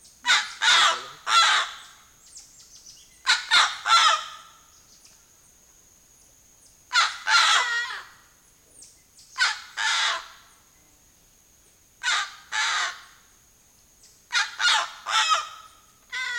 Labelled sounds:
Red-throated Caracara (Ibycter americanus)
- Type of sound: song